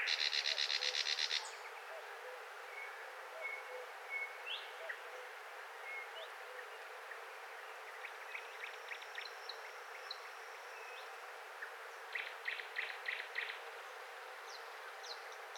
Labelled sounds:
Thrush Nightingale (Luscinia luscinia)
- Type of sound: song